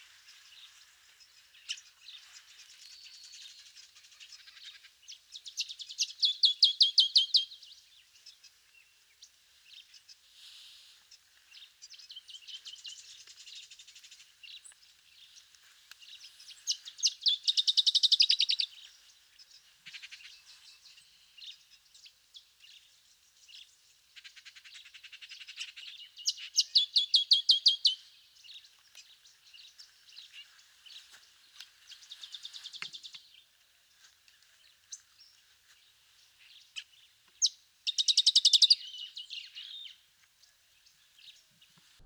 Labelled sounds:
White-throated Towhee (Melozone albicollis)
- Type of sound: song